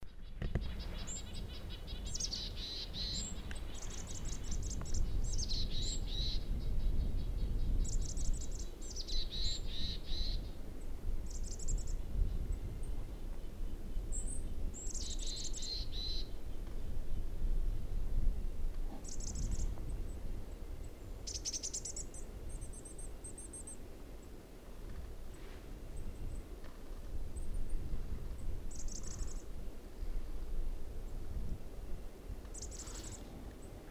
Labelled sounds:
Mountain Chickadee (Poecile gambeli)
- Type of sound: call
- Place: Little Belt Mountains, Dry Wolf Creek area, Judith Basin County, Montana, United States
- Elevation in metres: 1700
- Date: 2016-03-19 12:23